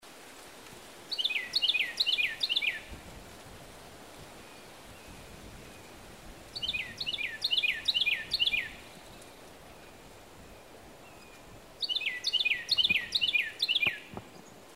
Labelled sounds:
Carolina Wren (Thryothorus ludovicianus)
- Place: St. Marks NWR, Wakulla County, Florida, United States
- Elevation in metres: 0
- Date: 2021-03-20 13:17